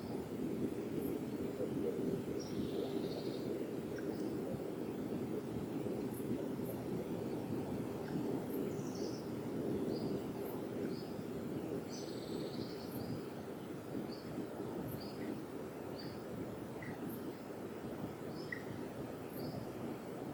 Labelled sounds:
Grey-headed Woodpecker (Picus canus)